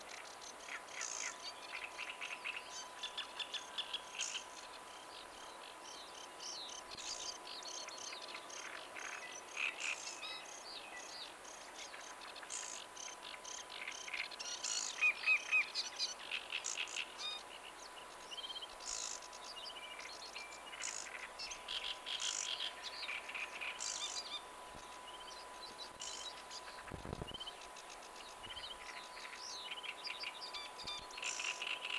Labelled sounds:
Sedge Warbler (Acrocephalus schoenobaenus)
- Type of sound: song